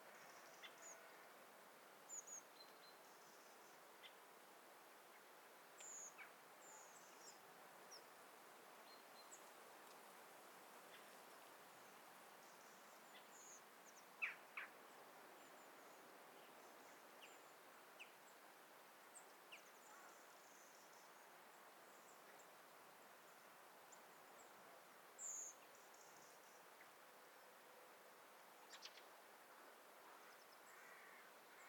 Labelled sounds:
Mistle Thrush (Turdus viscivorus)